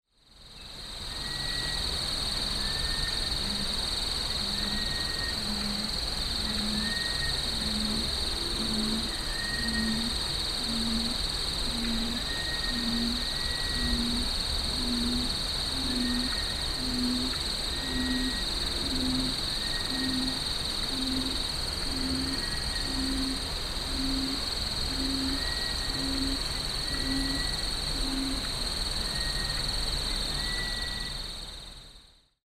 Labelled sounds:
Painted Buttonquail (Turnix varius)
- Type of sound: song
- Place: Nombinnie Nature Reserve, New South Wales, Australia
- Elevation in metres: 160
- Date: 2021-10-06 19:30